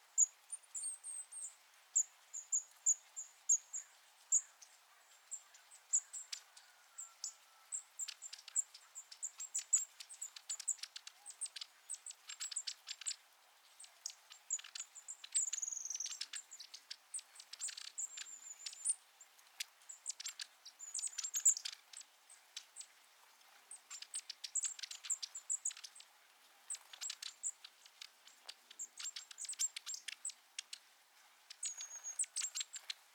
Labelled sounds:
Long-tailed Tit (Aegithalos caudatus)
- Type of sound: call, flight call
- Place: Underhill Farm, Peak National Park, Staffordshire, England, United Kingdom
- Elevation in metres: 340
- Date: 2017-12-29 10:30
- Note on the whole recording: STEREO RECORDING, HP FILTER @ 500 DB